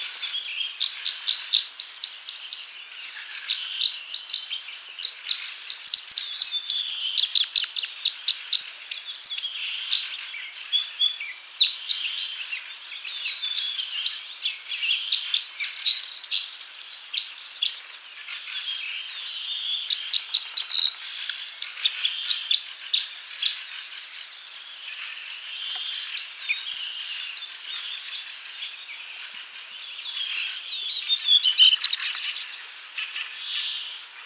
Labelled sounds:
Red Crossbill (Loxia curvirostra)
- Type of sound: song, n04
- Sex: male
- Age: adult
- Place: Tårstad, Evenes, Nordland, Norway
- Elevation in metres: 20
- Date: 2020-05-03 06:00